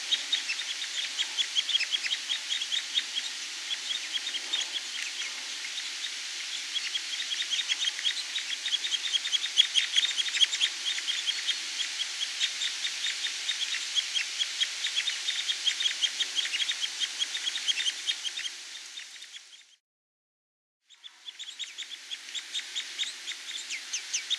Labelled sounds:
Parrot Crossbill (Loxia pytyopsittacus)